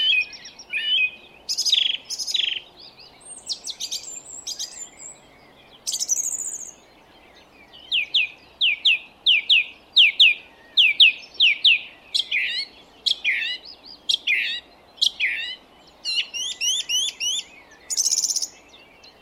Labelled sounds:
Song Thrush (Turdus philomelos)
- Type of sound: song